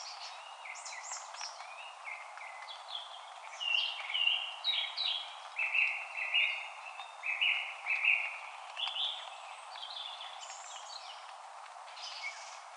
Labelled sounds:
Song Thrush (Turdus philomelos)
- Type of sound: song